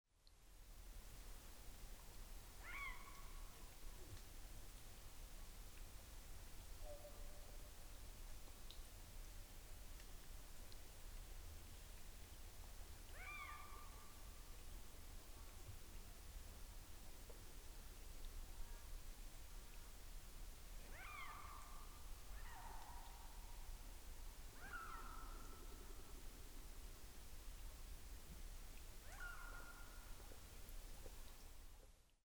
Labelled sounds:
Mute Swan (Cygnus olor)
- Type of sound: call
- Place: Akcja Siemianowka Bird Ringing Station (near Siemianowka), Podlaskie Voivodeship, Poland
- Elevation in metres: 150
- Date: 2021-09-05 22:00